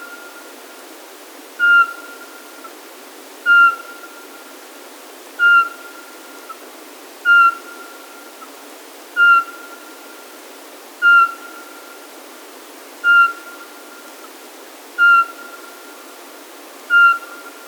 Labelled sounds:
Eurasian Pygmy Owl (Glaucidium passerinum)
- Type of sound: song